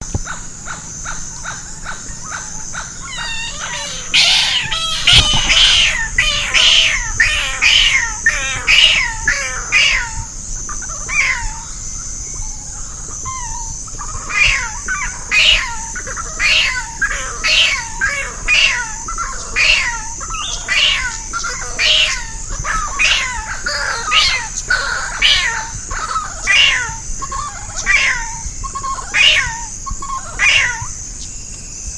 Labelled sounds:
Pale-vented Bush-hen (Amaurornis moluccana)
- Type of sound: call
- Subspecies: moluccana
- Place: Manokwari Barat (near Manokwari), Kabupaten Manokwari, Papua Barat, Indonesia
- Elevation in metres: 10
- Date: 2017-09-24 10:00